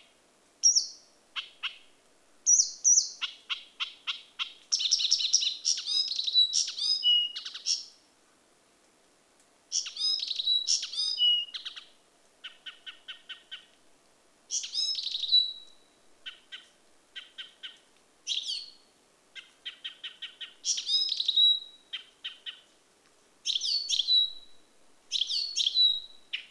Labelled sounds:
Blyth's Reed Warbler (Acrocephalus dumetorum)